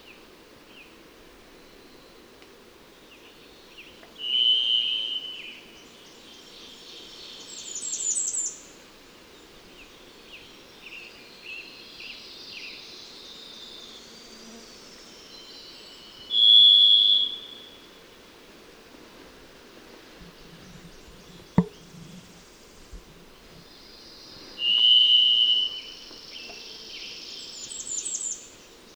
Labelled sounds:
Bay-breasted Warbler (Setophaga castanea)
- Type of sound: song